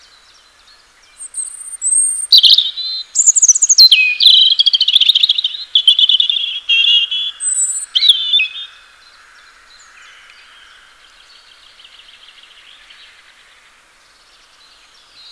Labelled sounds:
European Robin (Erithacus rubecula)
- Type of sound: song